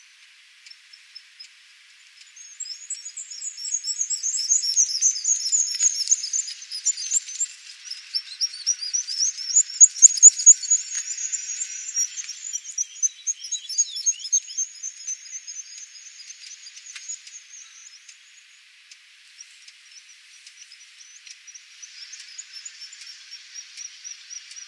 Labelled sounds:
Black Guillemot (Cepphus grylle)